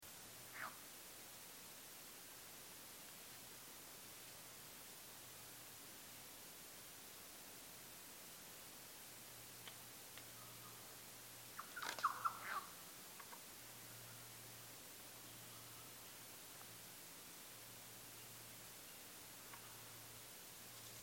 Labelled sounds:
Trumpet Manucode (Phonygammus keraudrenii)
- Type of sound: call
- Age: adult
- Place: Kutini-Payamu (Iron Range) National Park (CYPAL) (near Lockhart), Cook Shire, Queensland, Australia
- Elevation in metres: 40
- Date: 2022-09-24 09:00
- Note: A bird perching in a tree near the campground calling three times